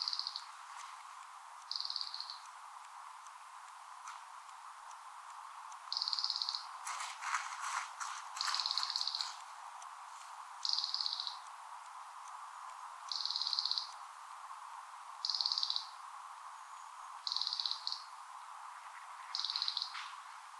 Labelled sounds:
Red-breasted Flycatcher (Ficedula parva)
- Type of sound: call